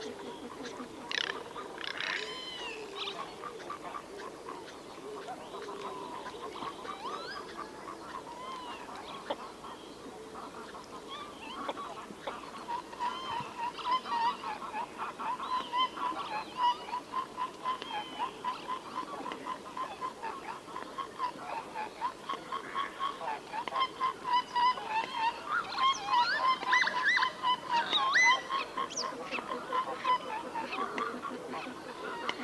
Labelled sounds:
Northern Shoveler (Spatula clypeata)